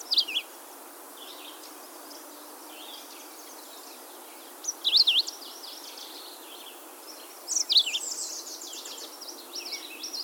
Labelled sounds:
Philadelphia Vireo (Vireo philadelphicus)
- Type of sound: song